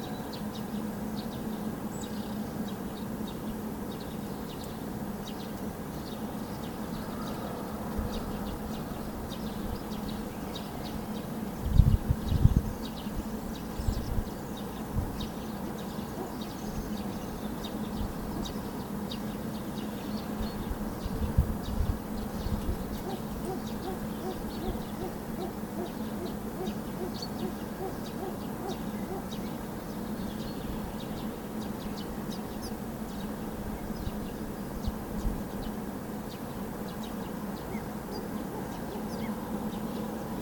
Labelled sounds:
Common Pheasant (Phasianus colchicus)
- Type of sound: song